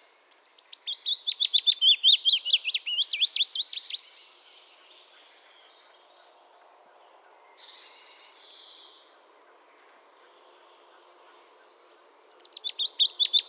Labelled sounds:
Willow Warbler (Phylloscopus trochilus)
- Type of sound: song